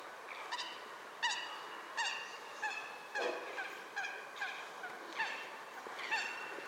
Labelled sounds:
Eurasian Coot (Fulica atra)
- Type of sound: call
- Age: adult
- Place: Brunehaut, Hainaut, Wallonie, Belgium
- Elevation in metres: 20
- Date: 2021-01-01 16:00